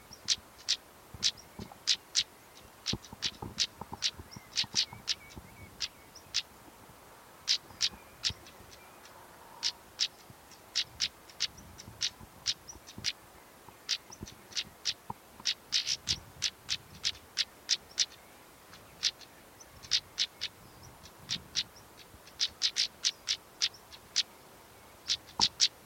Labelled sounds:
European Stonechat (Saxicola rubicola)
- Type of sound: alarm call
- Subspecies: hibernans
- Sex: female
- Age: adult
- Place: Great Britain, Cumbria, England, United Kingdom
- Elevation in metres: 60
- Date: 2019-06-01 14:13
- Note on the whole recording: Alarm calls from a paired female European Stonechat on territory with fledged chicks nearby